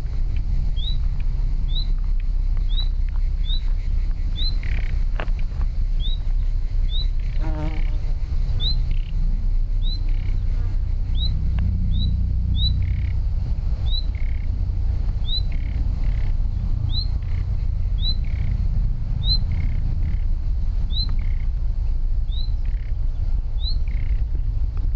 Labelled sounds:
Common Nightingale (Luscinia megarhynchos)